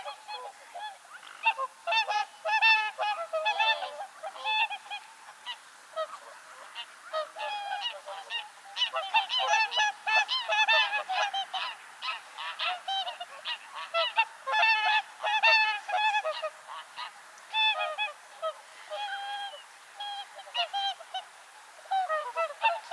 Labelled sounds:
Whooper Swan (Cygnus cygnus)